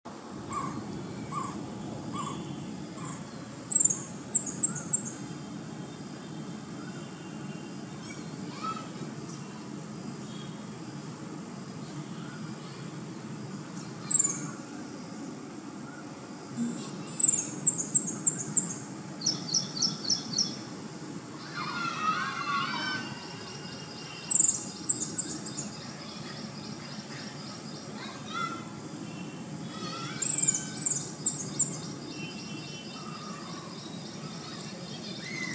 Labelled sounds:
Pale-billed Flowerpecker (Dicaeum erythrorhynchos)
- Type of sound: call
- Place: Bangalore, Bangalore Urban, Karnataka, India
- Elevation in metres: 950
- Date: 2019-05-18 17:00